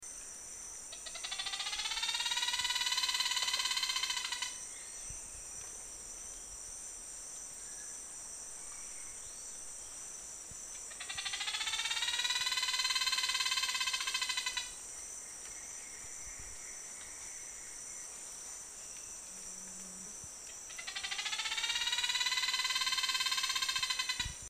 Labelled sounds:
Peruvian Recurvebill (Syndactyla ucayalae)
- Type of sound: song
- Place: Manu Wildlife Centre, Madre de Dios, Peru
- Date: 2009-08-09